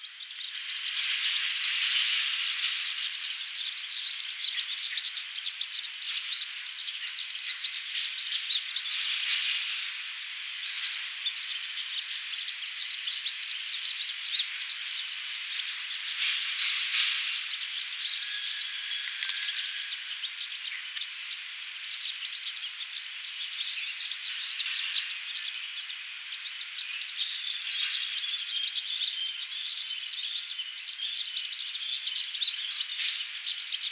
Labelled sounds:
Olive-backed Sunbird (Cinnyris jugularis)
- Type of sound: song
- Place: West Coast Park, Singapore
- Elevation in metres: 10
- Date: 2020-09-07 09:41
- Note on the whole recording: A trio of males being very chatty as they hoped around the canopy of a rain tree